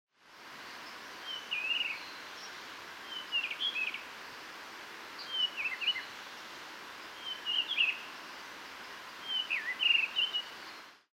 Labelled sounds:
Cape Robin-Chat (Cossypha caffra)
- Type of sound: song
- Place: Magamba forest reserve, Tanga, Tanzania
- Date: 2019-11-02 10:00